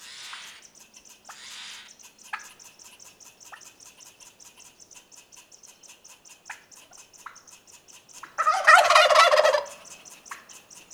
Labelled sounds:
Wild Turkey (Meleagris gallopavo)